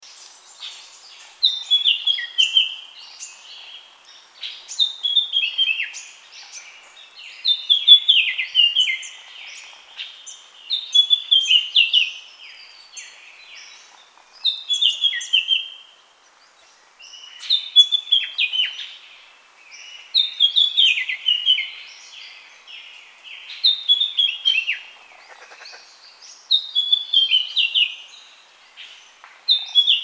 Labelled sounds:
Sharpe's Akalat (Sheppardia sharpei)
- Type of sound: song
- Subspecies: sharpei
- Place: Manyenjere Forest, Nyika NP, Chama, Northern Province, Zambia
- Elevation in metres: 2100
- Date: 2015-12-01 10:10